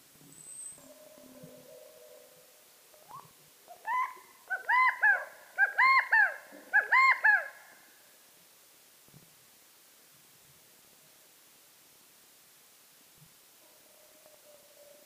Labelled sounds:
California Quail (Callipepla californica)